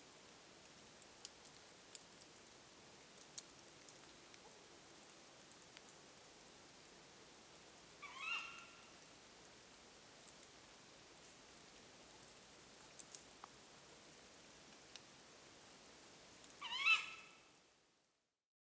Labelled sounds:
Tawny Owl (Strix aluco)
- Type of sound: call